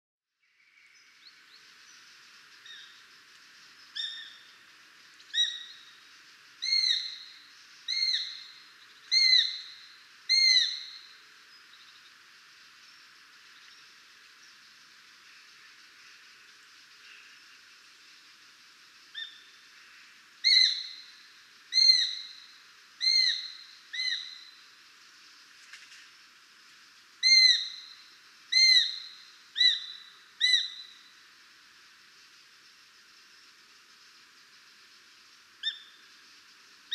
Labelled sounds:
Eurasian Sparrowhawk (Accipiter nisus)
- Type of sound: call
- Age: juvenile
- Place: Bruinbos, Munte, Oost--Vlaanderen, Belgium
- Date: 2011-08-02
- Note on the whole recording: Two juvenile birds